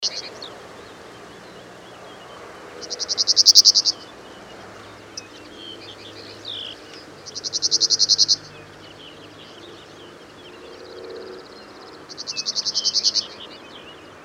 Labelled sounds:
Cirl Bunting (Emberiza cirlus)
- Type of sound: song
- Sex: male
- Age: adult
- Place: Mairie Montgueux (near Montgueux), Aube, Grand Est, France
- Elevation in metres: 260
- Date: 2021-05-09 10:30